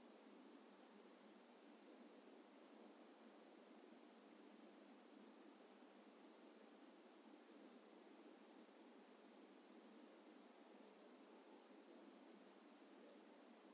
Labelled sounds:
Common Blackbird (Turdus merula)
- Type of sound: call